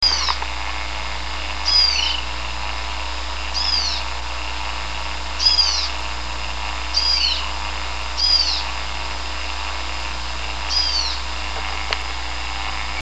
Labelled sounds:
Tropical Gnatcatcher (Polioptila plumbea)
- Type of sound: call
- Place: Praia do Gamela, Sirinhaém, Pernambuco, Brazil
- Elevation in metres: 0
- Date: 2004-01-24 10:00